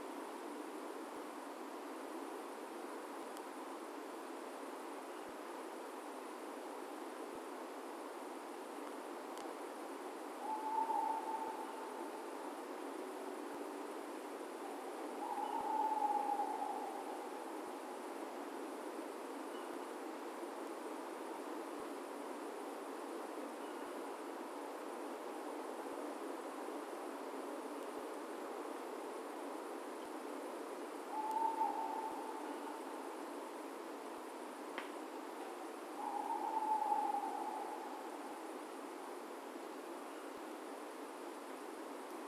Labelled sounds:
Tawny Owl (Strix aluco)